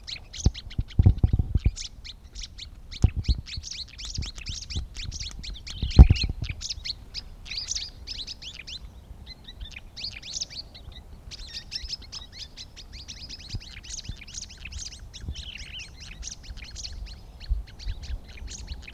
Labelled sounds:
Levaillant's Cisticola (Cisticola tinniens)
- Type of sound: call
- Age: adult
- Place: Kareepoort, Tierpoort rd, Free State, South Africa
- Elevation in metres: 1400
- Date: 2023-04-01 08:00